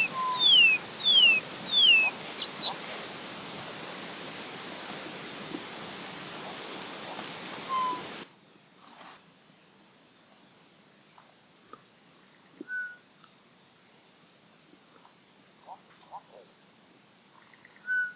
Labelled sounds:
Bokmakierie (Telophorus zeylonus)
- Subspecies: thermophilus
- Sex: female, male
- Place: Groblershoop, Benede Oranje, Northern Cape, South Africa
- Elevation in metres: 900
- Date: 2014-09-20 07:15